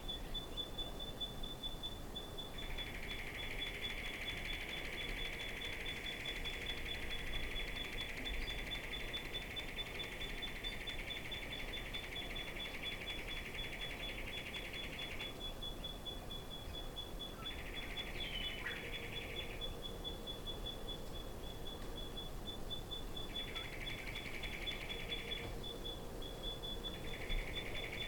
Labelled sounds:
Lewin's Honeyeater (Meliphaga lewinii)
- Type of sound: alarm call, wind chimes
- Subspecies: mab
- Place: 218 Old Boonjie Road, Topaz, Tablelands Regional, Queensland, Australia
- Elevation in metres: 800
- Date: 2021-09-23 08:00
- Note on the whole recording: This species and the Eastern Spinebill were alarmed by something, I got this series from the Lewin's whilst recording the spinebill. Subspecies mab I think, not amphochlora here?